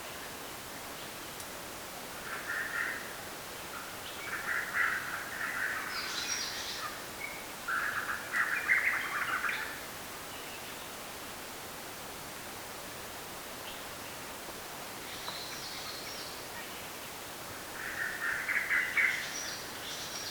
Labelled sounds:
Little Greenbul (Eurillas virens)
- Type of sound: song